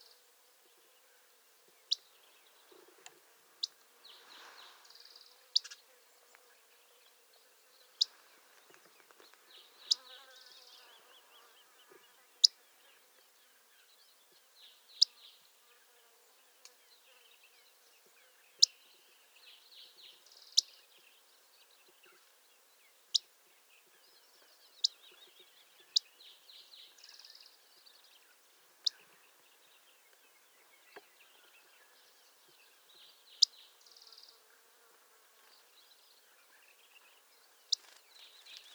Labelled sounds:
American Grey Flycatcher (Empidonax wrightii)
- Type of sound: call